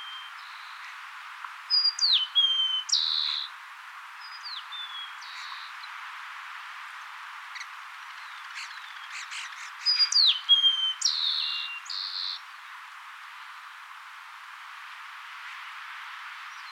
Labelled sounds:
Pied-crested Tit-Tyrant (Anairetes reguloides)
- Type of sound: Contact call